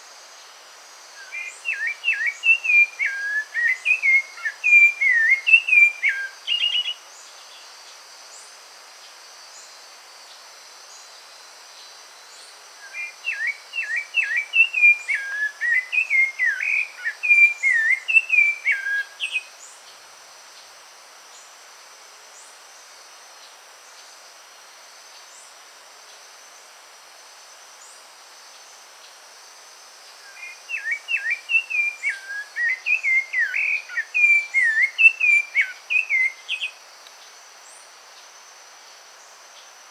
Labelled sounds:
Rufous-bellied Thrush (Turdus rufiventris)
- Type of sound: song